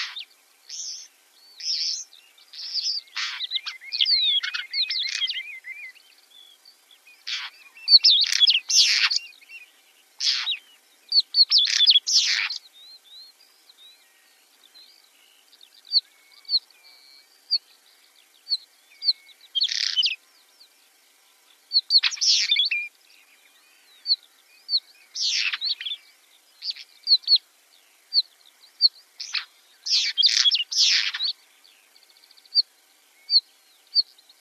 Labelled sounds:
Northern Wheatear (Oenanthe oenanthe)
- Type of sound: song